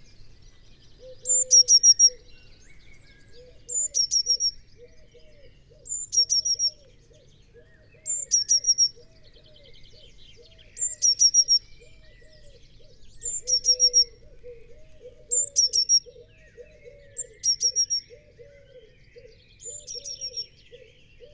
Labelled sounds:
Eurasian Blue Tit (Cyanistes caeruleus)